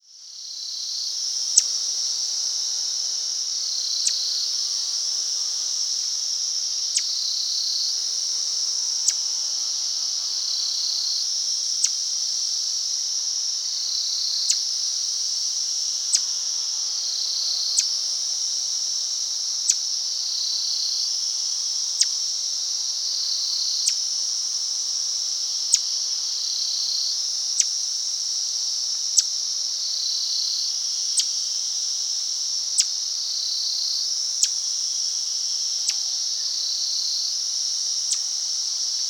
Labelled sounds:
Scaly-breasted Cupwing (Pnoepyga albiventer)
- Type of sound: call
- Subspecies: albiventer
- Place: Lumle - Landruk Road (near Lumle), Kaski, Gandaki Province, Nepal
- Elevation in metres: 1500
- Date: 2023-10-30 11:45